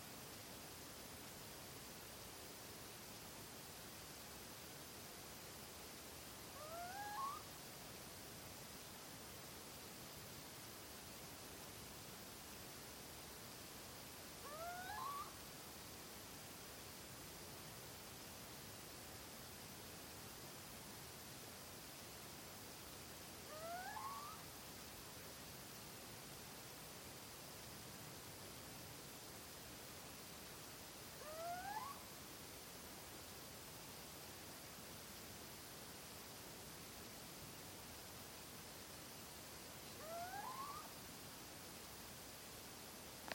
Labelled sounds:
Little Owl (Athene noctua)
- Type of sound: song